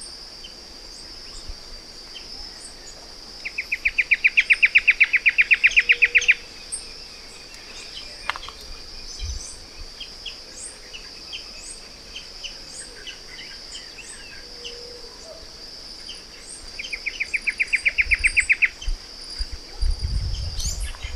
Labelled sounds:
Black-hooded Antwren (Formicivora erythronotos)
- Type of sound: song